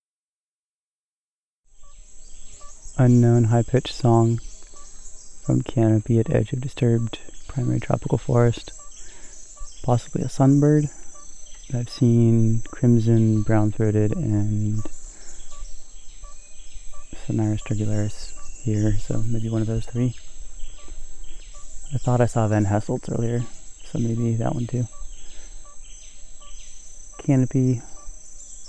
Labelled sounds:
Crimson Sunbird (Aethopyga siparaja)
- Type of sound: song